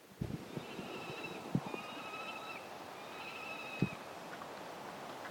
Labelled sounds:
Peregrine Falcon (Falco peregrinus)
- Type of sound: call
- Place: Kelimutu, Kabupaten Ende, Nusa Tenggara Timur, Indonesia
- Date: 1998-08-26